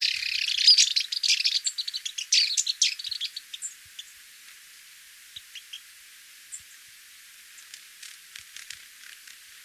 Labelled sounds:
Tufted Tit-Tyrant (Anairetes parulus)
- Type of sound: call
- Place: Carpish Tunnel, Huánuco, Peru
- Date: 2008-07-31 09:30
- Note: ID certainty 100%. (Archiv. tape 534 side A track 123 seq. A)